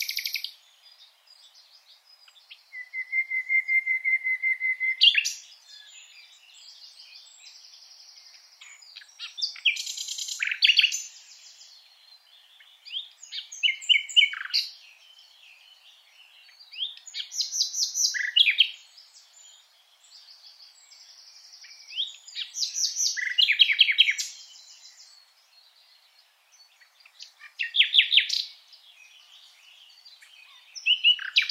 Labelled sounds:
Common Nightingale (Luscinia megarhynchos)
- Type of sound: song